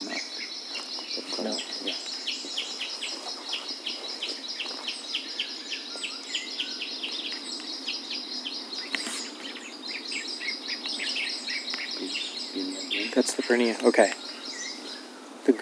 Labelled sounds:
Banded Prinia (Prinia bairdii)
- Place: Rubanda (near Luhizha), Rubanda, Mkoa wa Magharibi, Uganda
- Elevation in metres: 2200
- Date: 2023-05-03 07:30